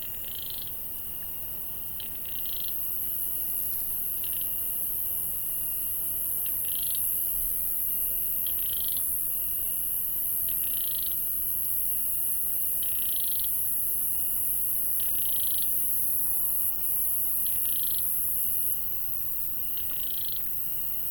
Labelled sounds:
Baillon's Crake (Zapornia pusilla)
- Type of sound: song